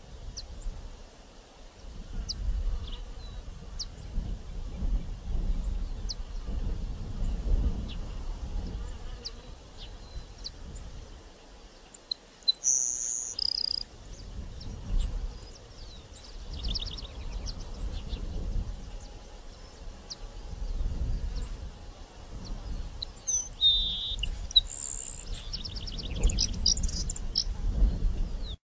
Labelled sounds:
Grassland Sparrow (Ammodramus humeralis)
- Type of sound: song